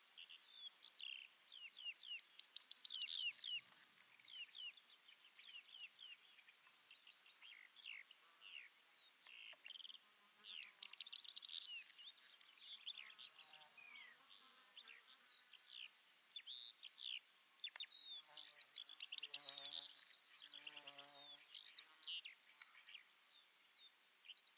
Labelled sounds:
Corn Bunting (Emberiza calandra)
- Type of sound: song